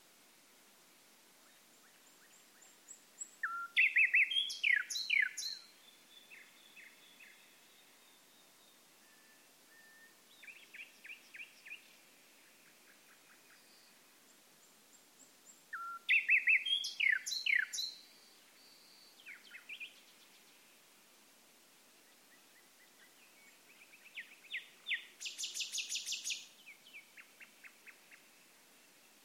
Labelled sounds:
Common Nightingale (Luscinia megarhynchos)
- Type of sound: song